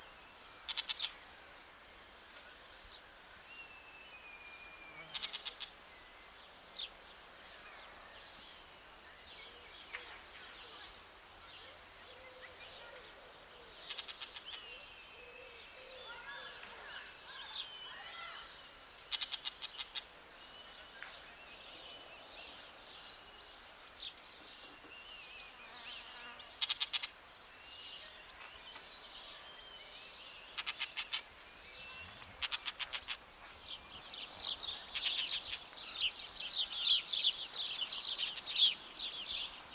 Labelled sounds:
Woodchat Shrike (Lanius senator)
- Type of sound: call
- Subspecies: badius
- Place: Arrondissement de Calvi (near Aregno), Haute-Corse, Corsica, France
- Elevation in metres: 60
- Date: 2023-07-08 20:58